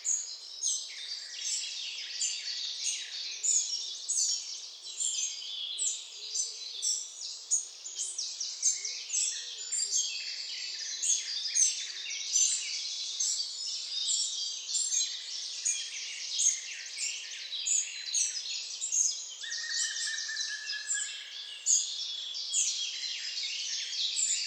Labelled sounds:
Spotted Flycatcher (Muscicapa striata)
- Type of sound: song